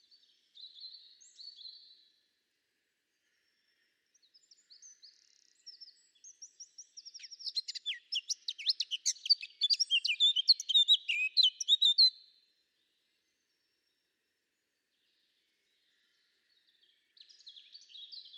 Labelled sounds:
Eurasian Blackcap (Sylvia atricapilla)